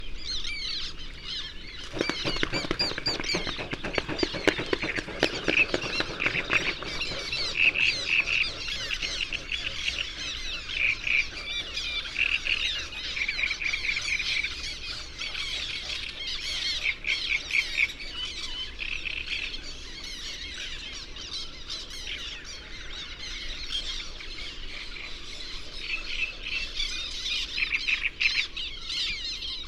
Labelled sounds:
Mute Swan (Cygnus olor)
- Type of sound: wing beats
- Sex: male
- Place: Gmina Tykocin (near Kiermusy), białostocki, Podlaskie Voivodeship, Poland
- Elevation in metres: 100
- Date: 2014-05-17 05:43
- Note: Mute swan take off ... not filtered ... parabolic